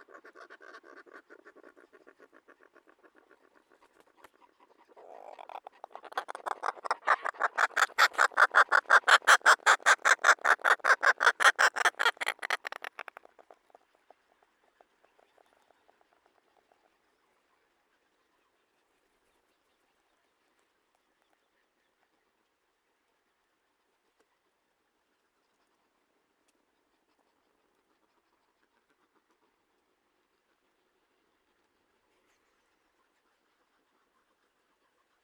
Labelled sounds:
Antarctic Petrel (Thalassoica antarctica)